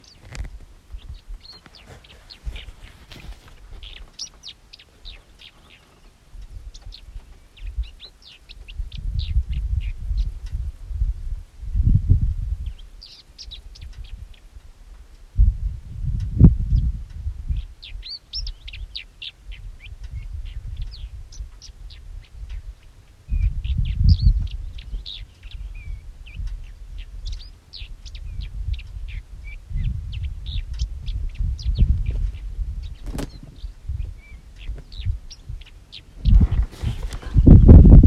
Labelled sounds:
White-tailed Lark (Mirafra albicauda)
- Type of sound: call
- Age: adult
- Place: Lewa wildlife conservancy, Meru County, Kenya
- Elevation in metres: 1700
- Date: 2020-11-10 7:13
- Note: calling in response to recent rains,bird on top of a small tree recorded by tom njogu,sound amplified